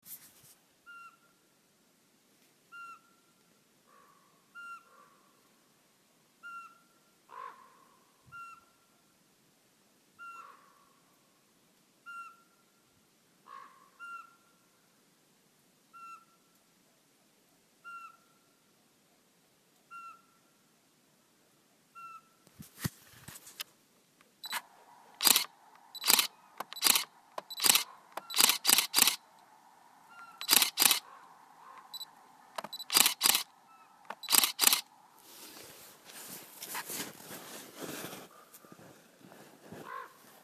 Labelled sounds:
Eurasian Pygmy Owl (Glaucidium passerinum)
- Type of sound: song
- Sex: male
- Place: Hallsberg, Örebro County, Sweden
- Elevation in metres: 100
- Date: 2013-02-22 12:00